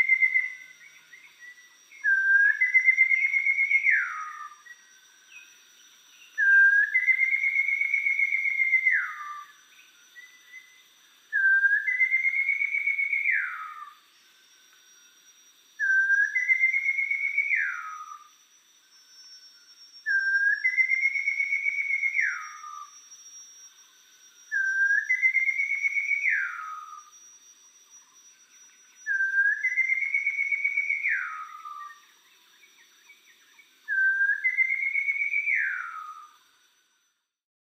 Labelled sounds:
Large Wren-Babbler (Turdinus macrodactylus)
- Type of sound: song